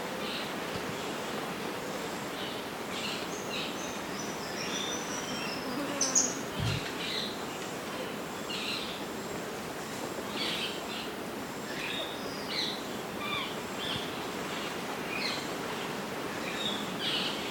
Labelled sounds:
Mariana Fruit Dove (Ptilinopus roseicapilla)
- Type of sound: song